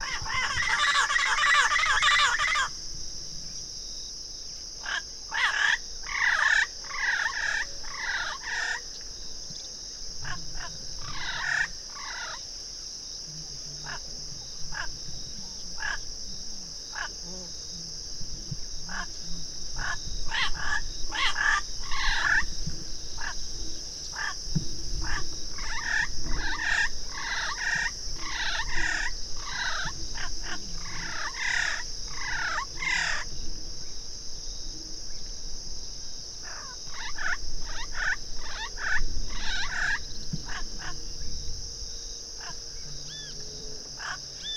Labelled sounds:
Yellow-naped Amazon (Amazona auropalliata)
- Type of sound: call, song
- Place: Playa Grande Pijijiapan, Chiapas, Mexico
- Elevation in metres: 10
- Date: 2018-12-21 08:00
- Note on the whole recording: wildtronics mono amplified DR 05 a couple of bird and flew at the end